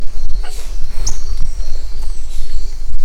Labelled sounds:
Whiskered Myiobius (Myiobius barbatus)
- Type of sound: song
- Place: Los Indios, Pando, BO, Bolivia
- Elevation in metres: 150
- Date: 2005-10-10 09:27
- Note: track T142. Habitat: Tall riverine forest. Weather: Clear, humid. Perch height: 3m. Distance to observer: 8m. Id-ed by: sight. Sex of main vocalizer: ?. Number vocalizing: 1 of 2